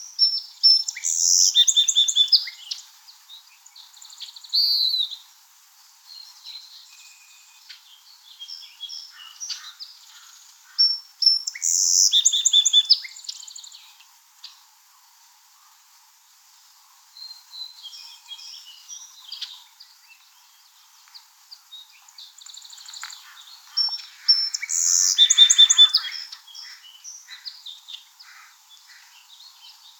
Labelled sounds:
Song Sparrow (Melospiza melodia)
- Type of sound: song